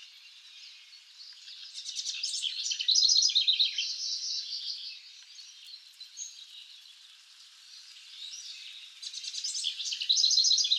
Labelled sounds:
House Wren (Troglodytes aedon)
- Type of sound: song